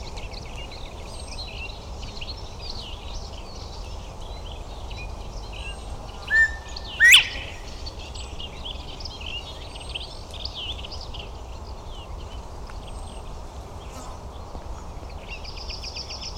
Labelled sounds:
Northern Bobwhite (Colinus virginianus)
- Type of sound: song